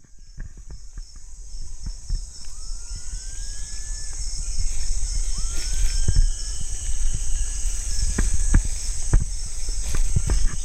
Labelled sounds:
Blue-throated Piping Guan (Pipile cumanensis)
- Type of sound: whistle